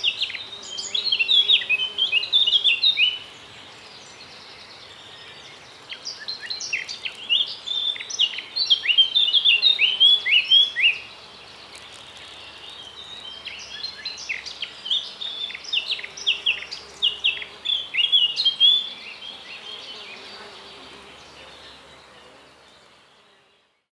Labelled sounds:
Eurasian Blackcap (Sylvia atricapilla)
- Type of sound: song